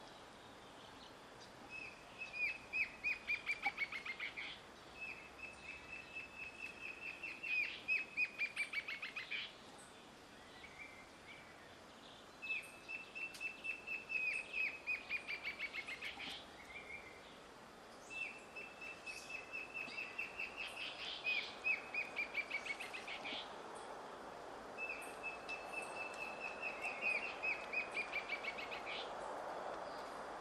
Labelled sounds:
Spix's Warbling Antbird (Hypocnemis striata)
- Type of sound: song
- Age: adult
- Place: Núcleo da VALE - Carajás, Parauapebas-PA, Pará, Brazil
- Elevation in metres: 650
- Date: 2023-09-06 7:32
- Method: in the hand